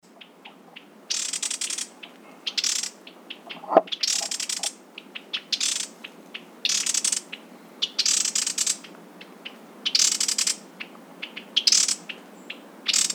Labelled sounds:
Grey-breasted Wood Wren (Henicorhina leucophrys)
- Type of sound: alarm call
- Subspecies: collina
- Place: Las Cataratas Lodge, Copey, Dota, Provincia de Cartago, Costa Rica
- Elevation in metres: 2800
- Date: 2019-07-26 17:00